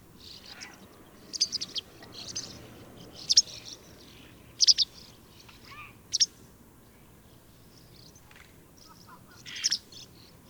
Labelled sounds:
White Wagtail (Motacilla alba)
- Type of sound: flight call
- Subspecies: alba
- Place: Geiseltalsee, Sachsen-Anhalt, Germany
- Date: 2008-08-03
- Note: 1CY